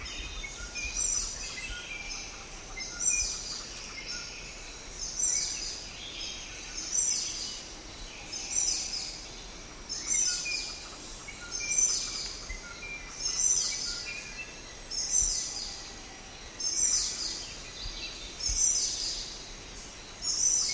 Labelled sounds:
Song Wren (Cyphorhinus phaeocephalus)
- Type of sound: song
- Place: La Ceiba Camp, Saslaya NP, BOSAWAS, Nicaragua
- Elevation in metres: 500
- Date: 2015-04-22 05:30
- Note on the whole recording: Virgin forest. Understory